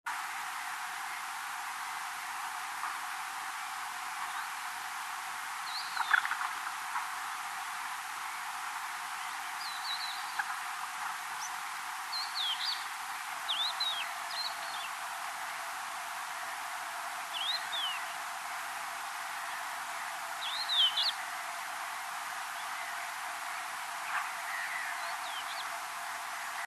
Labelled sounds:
Crested Lark (Galerida cristata)
- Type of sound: flight call
- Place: brazo del este, sevilla, andalucía, Spain
- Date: 2015-03-20
- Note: Rice plantations mixed with aerials and natural vegetation. Una zona donde se planta arroz mezclada con canales inundados con algo de vegetación natural y zonas valdías